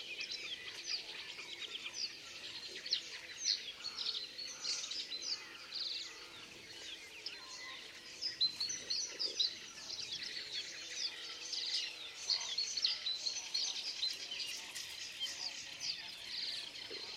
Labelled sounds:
Bearded Reedling (Panurus biarmicus)
- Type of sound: call